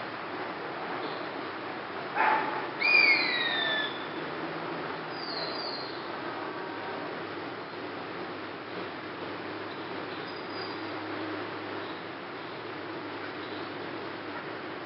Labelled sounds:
Grey Hawk (Buteo plagiatus)
- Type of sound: song